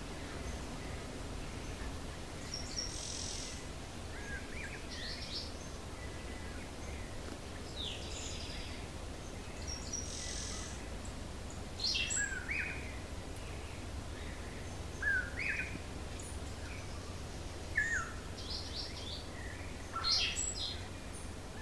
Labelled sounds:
Orange-billed Nightingale-Thrush (Catharus aurantiirostris)
- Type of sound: song